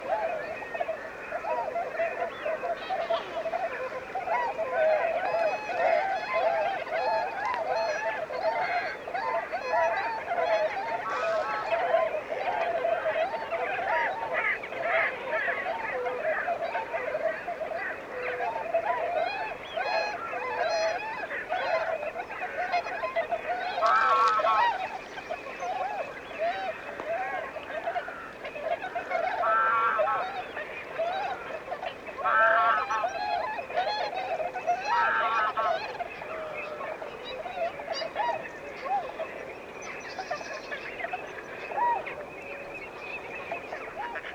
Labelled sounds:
Tundra Swan (Cygnus columbianus)
- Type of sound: call, song
- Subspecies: bewickii
- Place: Arrondissement de Bar-sur-Aube (near Radonvilliers), Aube, Grand Est, France
- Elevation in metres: 140
- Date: 2022-01-01 08:00